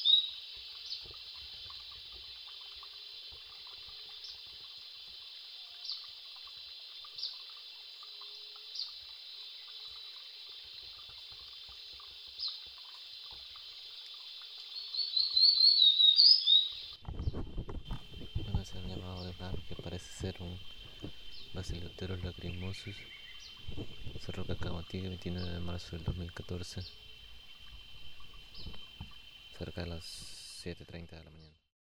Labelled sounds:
Fan-tailed Warbler (Basileuterus lachrymosus)
- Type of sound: song